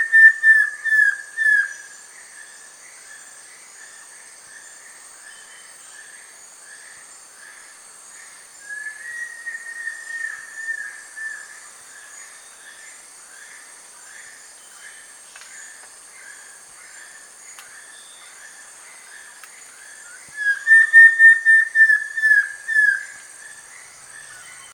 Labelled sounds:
Streak-chested Antpitta (Hylopezus perspicillatus)
- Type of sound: song